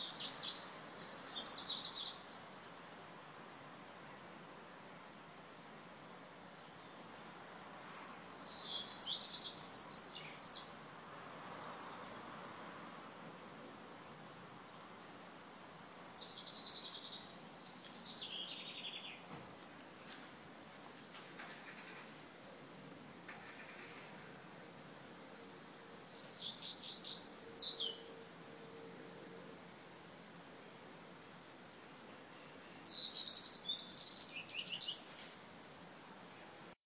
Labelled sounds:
Common Redstart (Phoenicurus phoenicurus)